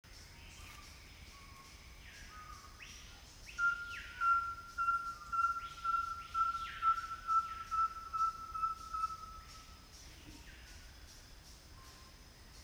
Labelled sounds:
Rusty-belted Tapaculo (Liosceles thoracicus)
- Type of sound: song
- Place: Centro de Investigación y Conservación de Río Los Amigos (CICRA), Peru
- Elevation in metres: 260
- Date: 2018-05-20 08:00